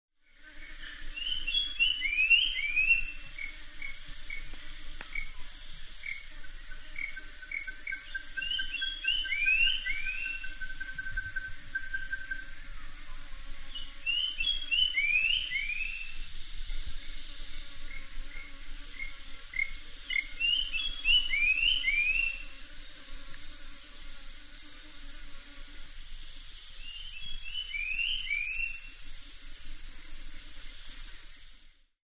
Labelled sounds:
Honeyguide Greenbul (Baeopogon indicator)